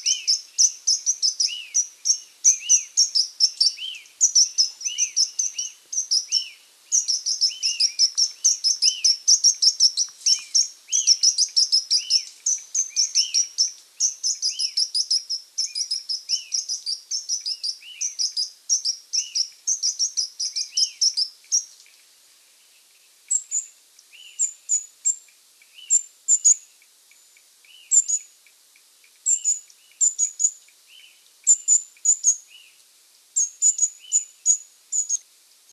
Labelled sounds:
Thorn-tailed Rayadito (Aphrastura spinicauda)
- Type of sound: call